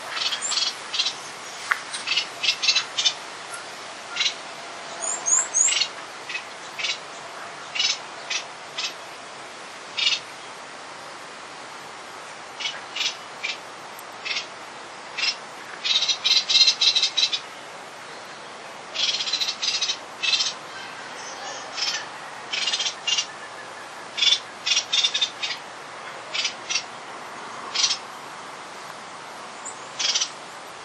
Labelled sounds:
Eastern Olivaceous Warbler (Iduna pallida)
- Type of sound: alarm call
- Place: N'Djamena, Chari, N'Djamena, Chad
- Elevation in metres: 300
- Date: 2021-01-28 12:00